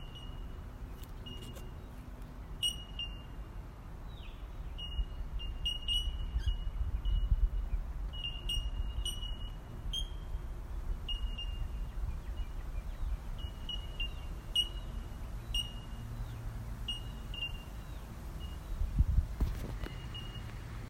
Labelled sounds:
Bell Miner (Manorina melanophrys)
- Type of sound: song